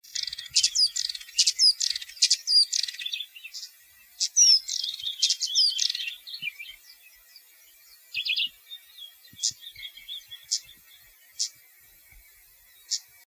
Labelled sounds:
Red-tailed Comet (Sappho sparganurus)
- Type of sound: song
- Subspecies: sapho
- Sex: male
- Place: Las Lajas, Catamarca, Argentina
- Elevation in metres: 1200
- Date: 2005-11-21 07:00
- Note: Songs of a perched territorial male, later calling while visiting flowers